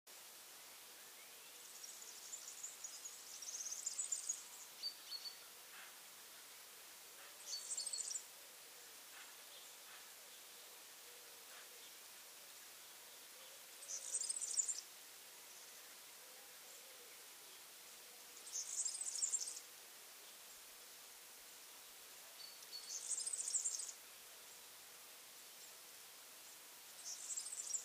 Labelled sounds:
European Serin (Serinus serinus)
- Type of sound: song
- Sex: male
- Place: embalse del gergal, sevilla, andalucía, Spain
- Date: 2016-03-04
- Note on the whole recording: Grabado en la cola de un embalse rodeada de manchas de apretado pinar y eucalpitar sin sotobosque. Más allá hay monte mediterráneo